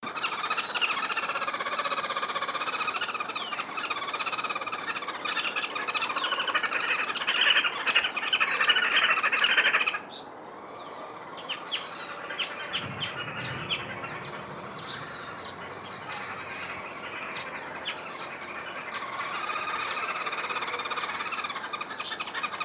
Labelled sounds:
Green Wood Hoopoe (Phoeniculus purpureus)
- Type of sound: song
- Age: adult
- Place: Grahamstown, Western District, Eastern Cape, South Africa
- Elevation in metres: 600
- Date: 2020-01-21 08:00
- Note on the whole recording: Two different groups of wood hoopoes calling from different parts of a large tree in a large garden in a suburb. The further group can be heard between the closer ones. They were obviously rival groups that met in the tree. No editing in this recording